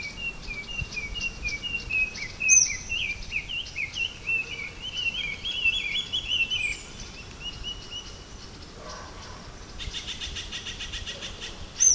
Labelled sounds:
African Thrush (Turdus pelios)
- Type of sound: song